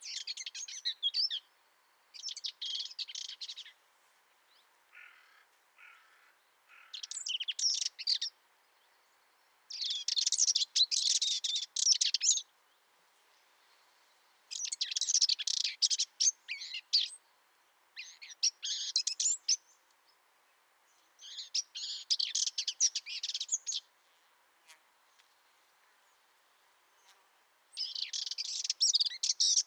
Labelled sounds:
Moltoni's Warbler (Curruca subalpina)
- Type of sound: song